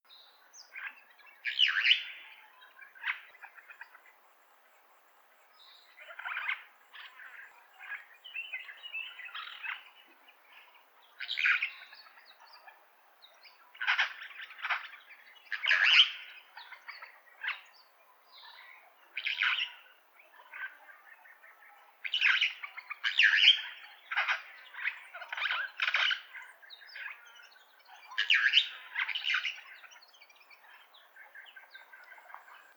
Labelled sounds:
Long-tailed Glossy Starling (Lamprotornis caudatus)
- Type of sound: call, song
- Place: Abca's Creek Lodge, Bintang, Gambia
- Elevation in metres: 10
- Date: 2020-02-16 17:57